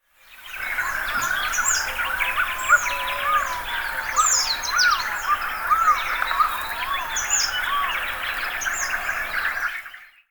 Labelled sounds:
Orange-breasted Green Pigeon (Treron bicinctus)
- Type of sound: song
- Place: Yala National Park, Buttuwa, Southern Province., Sri Lanka
- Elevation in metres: 10
- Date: 2014-05-29 08:30